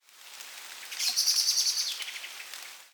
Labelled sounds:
Common Blackbird (Turdus merula)
- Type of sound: alarm call, call
- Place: Genova, Città Metropolitana di Genova, Liguria, Italy
- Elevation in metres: 440
- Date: 2020-12-09 07:43